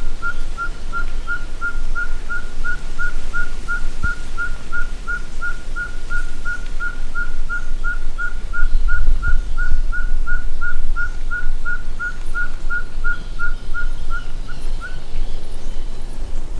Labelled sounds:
Andean Pygmy Owl (Glaucidium jardinii)
- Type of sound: song